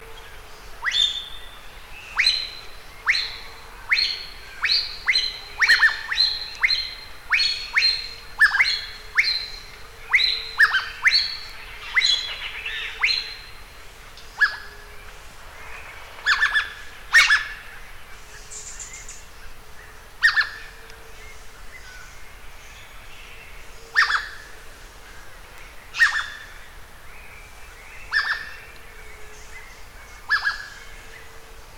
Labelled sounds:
White-throated Magpie-Jay (Calocitta formosa)
- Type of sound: call
- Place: Pluma Hidalgo, Oaxaca, Mexico
- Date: 2001-03-14 08:30
- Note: ID certainty 100%. (Archiv. tape 122 side B track 3 seq. A)